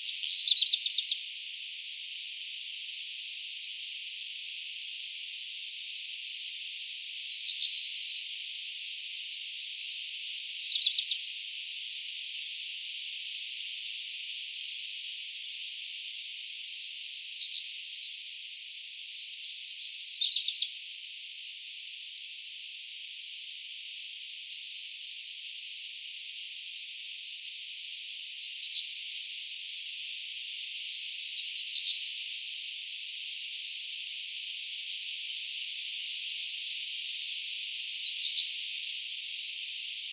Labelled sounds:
Black Redstart (Phoenicurus ochruros)
- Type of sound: song